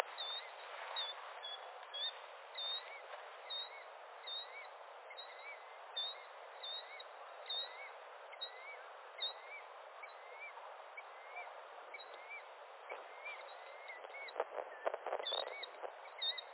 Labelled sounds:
Killdeer (Charadrius vociferus)
- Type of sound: song
- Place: Maryland (near Berlin), Worcester County, Maryland, United States
- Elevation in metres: 0
- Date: 2022-04-21 20:00